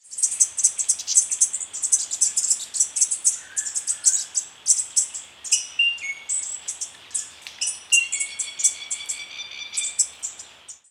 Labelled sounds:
Striated Thornbill (Acanthiza lineata)
- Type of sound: call
- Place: Cecil Hoskins Nature Reserve, Bowral, New South Wales, Australia
- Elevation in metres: 650
- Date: 2015-10-09 13:30